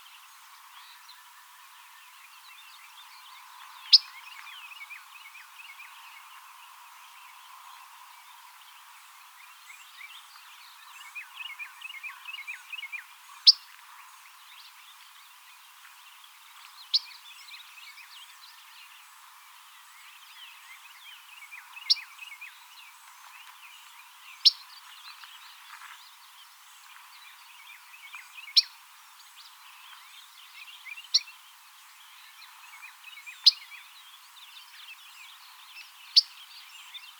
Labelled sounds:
Painted Bunting (Passerina ciris)
- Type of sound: call, song
- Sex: male
- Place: Indiahoma, Comanche County, Oklahoma, United States
- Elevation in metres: 460
- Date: 2020-06-13 06:56